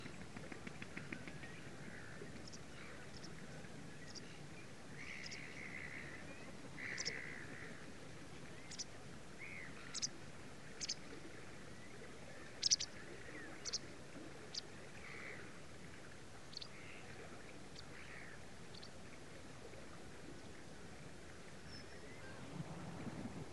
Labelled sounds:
White Wagtail (Motacilla alba)
- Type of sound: flight call
- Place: Barleycove, County Cork, Ireland
- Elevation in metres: 0
- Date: 2022-12-10 08:00